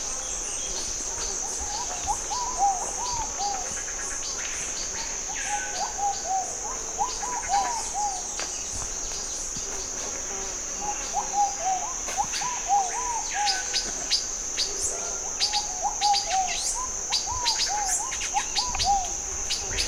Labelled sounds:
Ruddy Pigeon (Patagioenas subvinacea)
- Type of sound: song
- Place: Caracaraí, Roraima, Brazil
- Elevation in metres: 100
- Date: 2016-01-20 10:30